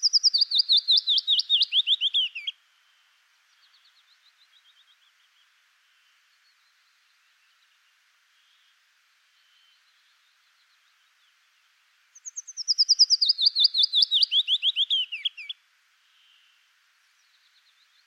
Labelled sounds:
Willow Warbler (Phylloscopus trochilus)
- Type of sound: song